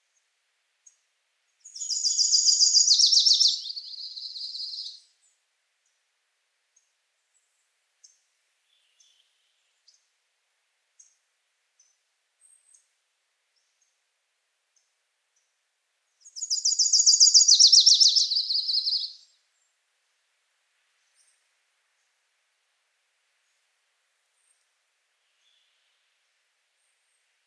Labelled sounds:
Nashville Warbler (Leiothlypis ruficapilla)
- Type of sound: song